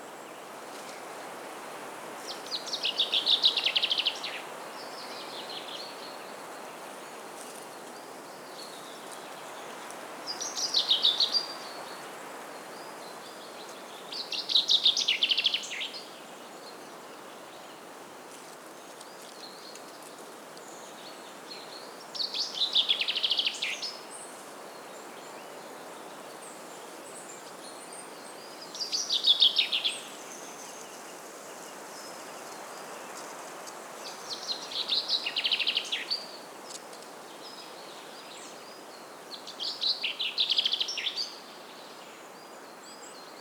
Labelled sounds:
Common Chaffinch (Fringilla coelebs)
- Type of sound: song